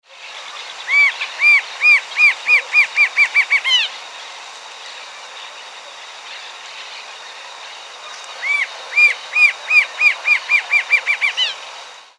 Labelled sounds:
Rufous-capped Antshrike (Thamnophilus ruficapillus)
- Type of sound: song
- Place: El Cazador, Escobar, Buenos Aires, Argentina
- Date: 2002-06-17